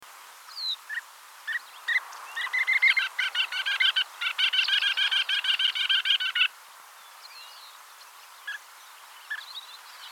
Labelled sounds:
Spike-heeled Lark (Chersomanes albofasciata)
- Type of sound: song
- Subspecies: alticola
- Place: Wakkerstroom "Lark Loop", Pixley Ka Seme Local Municipality, Eastvaal District Council, Mpumalanga, South Africa
- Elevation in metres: 1900
- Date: 2019-11-02 07:04